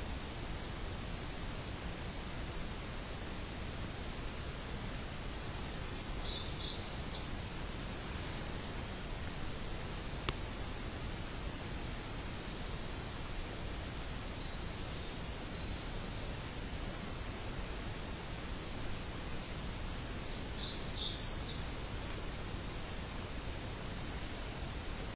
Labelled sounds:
Townsend's Warbler (Setophaga townsendi)
- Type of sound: song